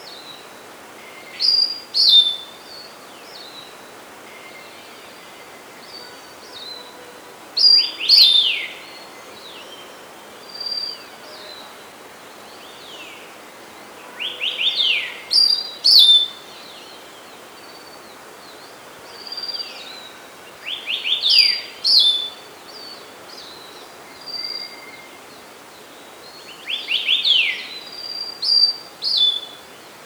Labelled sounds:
Steere's Liocichla (Liocichla steerii)
- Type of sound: song
- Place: Taiwan, Nantou County, Taiwan Province
- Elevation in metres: 1100
- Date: 1983-03-27 08:00
- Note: One in bamboo undergrowth, at edge of open conifer forest with stands of bamboo